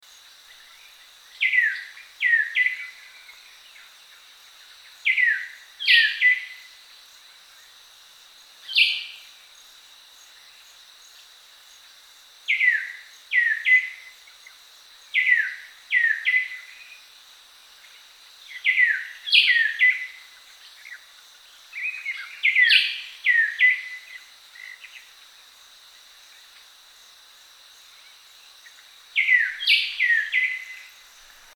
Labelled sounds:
African Emerald Cuckoo (Chrysococcyx cupreus)
- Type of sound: song
- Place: Kasanka National Park, Zambia
- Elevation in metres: 1200
- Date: 2023-12-04